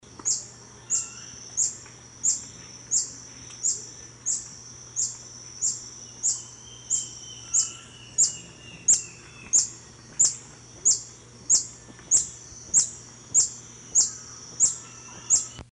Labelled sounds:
White-bearded Hermit (Phaethornis hispidus)
- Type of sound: call
- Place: Reserva Extrativista Alto Juruá. Pedra Pintada, Brazil
- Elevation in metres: 230
- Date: 1999-09-13 7:30
- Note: Várzea forest. Male after playback